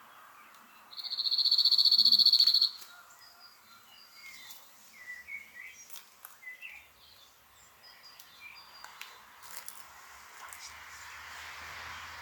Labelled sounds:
Cirl Bunting (Emberiza cirlus)
- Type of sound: song
- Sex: male
- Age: adult
- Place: Tuzla, Tuzla Canton, Federation of Bosnia and Herzegovina, Bosnia Herzegovina
- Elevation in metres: 300
- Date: 2022-05-06 14:50
- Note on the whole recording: Same bird as in XC722341 recording - one bird singing at the cemetery